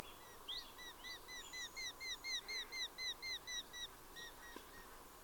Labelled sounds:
Eurasian Hobby (Falco subbuteo)
- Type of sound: flight call
- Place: Hensies, Hainaut, Wallonie, Belgium
- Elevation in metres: 20
- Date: 2020-09-03 17:00
- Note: Two birds in flight, 1ad + 1juv. Telinga Pro 5 + Mixpre 3. +10dB, HP Filter 1000Hz, -6dB